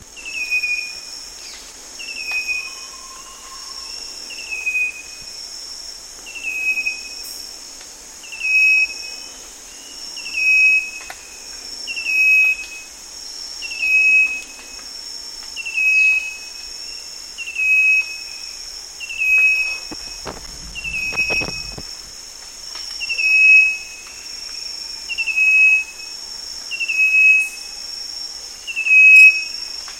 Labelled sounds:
Striped Wren-Babbler (Kenopia striata)
- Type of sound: song
- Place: Borneo Rainforest Lodge, Danum Valley, Sabah, Borneo, Malaysia
- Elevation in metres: 170
- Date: 2015-01-15 09:00